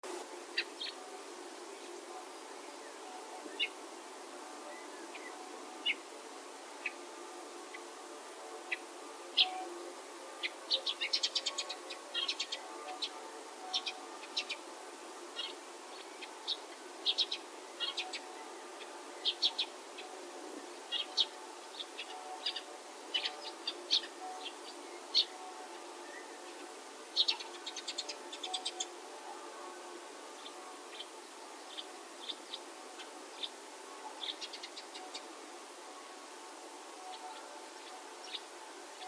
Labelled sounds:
Eurasian Tree Sparrow (Passer montanus)
- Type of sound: call
- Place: Augsburg, Siebenbrunn, wagu.wis, Germany
- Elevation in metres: 500
- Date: 2017-04-23 09:00